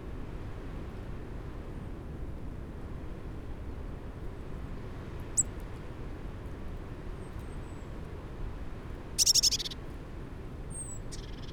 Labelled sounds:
Eurasian Blue Tit (Cyanistes caeruleus)
- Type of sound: call